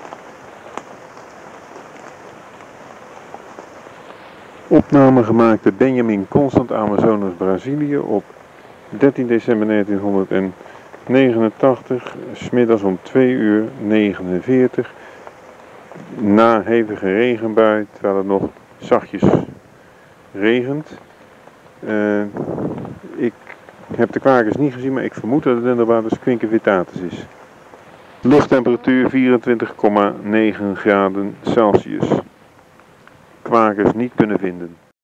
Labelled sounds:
Rio Madeira Poison Frog (Adelphobates quinquevittatus)